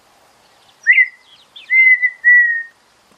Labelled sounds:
Red-winged Tinamou (Rhynchotus rufescens)
- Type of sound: song
- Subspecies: catingae
- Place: Setor Samambaia, mata seca, perto da UFG-Agronomia, Goiânia-Goiás, Brazil
- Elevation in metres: 750
- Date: 2019-01-24 8:08